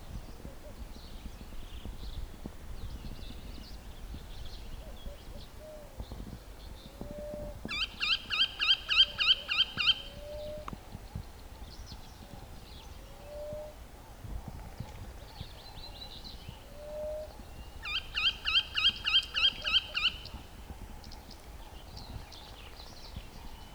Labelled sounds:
Red-throated Wryneck (Jynx ruficollis)
- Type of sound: call